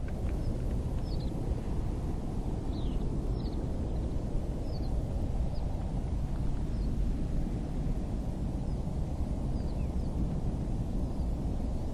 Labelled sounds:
Lapland Longspur (Calcarius lapponicus)
- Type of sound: call, flight call
- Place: Kipp's Lake, Blackfeet Res, Glacier County, Montana, United States
- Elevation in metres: 1300
- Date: 2016-10-24 08:15